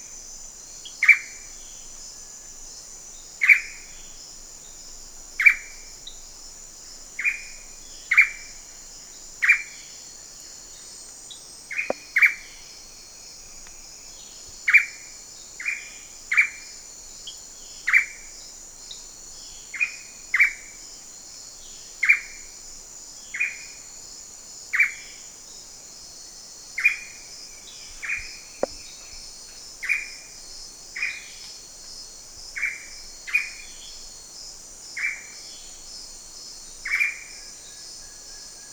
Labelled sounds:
Black-faced Antthrush (Formicarius analis)
- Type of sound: alarm call